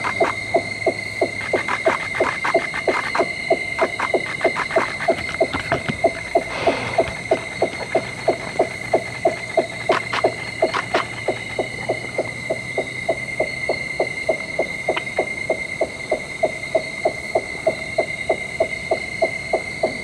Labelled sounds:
Sumba Boobook (Ninox rudolfi)
- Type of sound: yes
- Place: Billa, Sumba, Indonesia
- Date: 2019-08-06 19:15